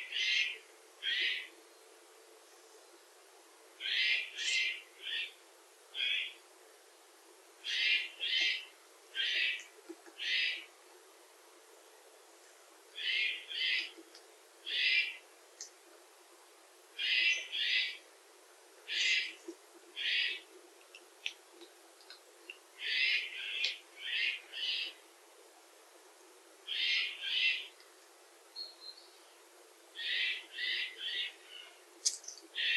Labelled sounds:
Eurasian Jay (Garrulus glandarius)
- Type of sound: alarm call